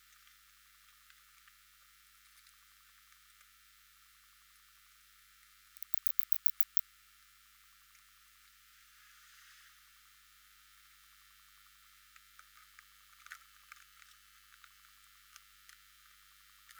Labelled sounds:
Dodecanese Bright Bush-cricket (Poecilimon deplanatus)
- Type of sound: calling song
- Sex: male
- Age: adult
- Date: 2005-05-24 22:00
- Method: studio recording
- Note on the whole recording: original filename: PODE0503.wav, 1 kHz HP